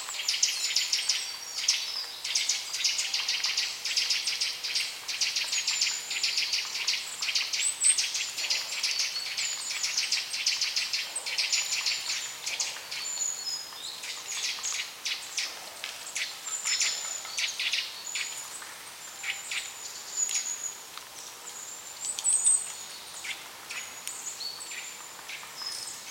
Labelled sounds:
Eurasian Nuthatch (Sitta europaea)
- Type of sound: call